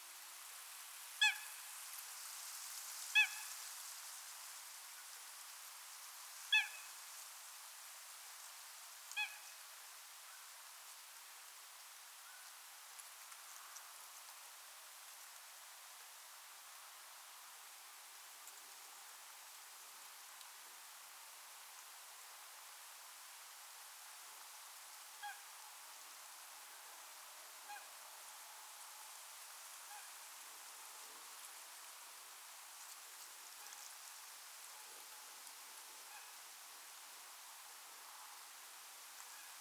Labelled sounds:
Eurasian Coot (Fulica atra)
- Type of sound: nocturnal flight call